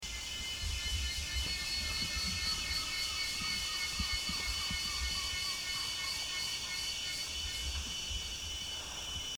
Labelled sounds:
Diard's Trogon (Harpactes diardii)
- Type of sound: song
- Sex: male
- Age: adult
- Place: Kinabatangan District (near Kinabatangan), Bahagian Sandakan, Sabah, Malaysia
- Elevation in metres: 10
- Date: 2022-05-28 06:00